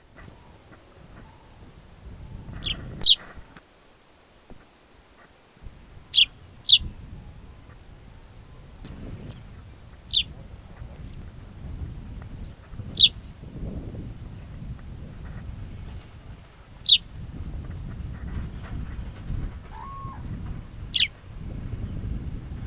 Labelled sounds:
Yellow-throated Sparrow (Gymnoris xanthocollis)
- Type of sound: call
- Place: Tal, Kutch, Gujarat, India
- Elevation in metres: 0
- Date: 2012-02-18 10:00
- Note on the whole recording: Two in small bush on isolated rock in middle of extensive plains